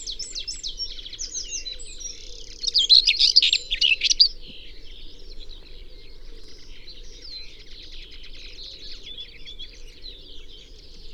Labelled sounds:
Common Whitethroat (Curruca communis)
- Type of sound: song
- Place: Ryedale District (near Helperthorpe), North Yorkshire, England, United Kingdom
- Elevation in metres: 80
- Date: 2010-05-09 05:25